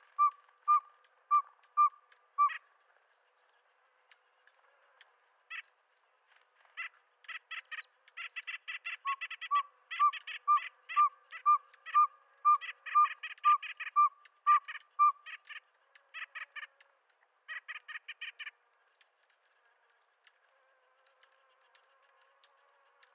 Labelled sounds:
Mountain Pygmy Owl (Glaucidium gnoma)
- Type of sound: call